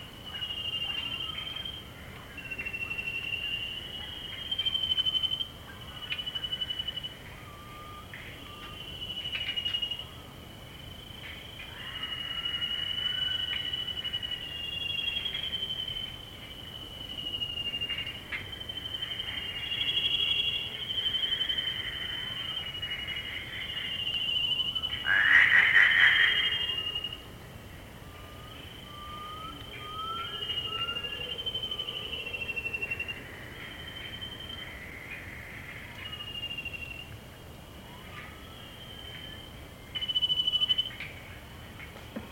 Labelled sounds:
Band-tailed Guan (Penelope argyrotis)
- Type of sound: song